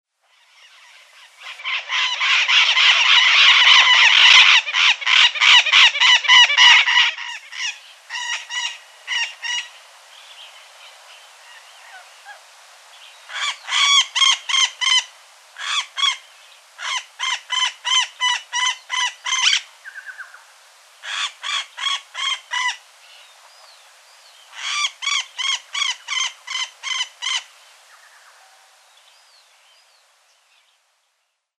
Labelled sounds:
Austral Parakeet (Enicognathus ferrugineus)
- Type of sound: call
- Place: Argentina PN Lanin-Lago Quillen, Neuquen, Argentina
- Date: 2004-03-02